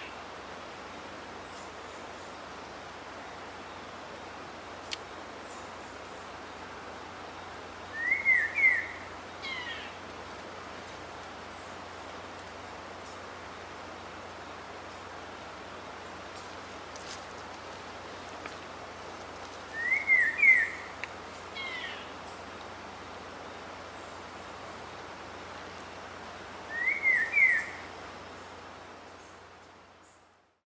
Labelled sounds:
Slate-colored Grosbeak (Saltator grossus)
- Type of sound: song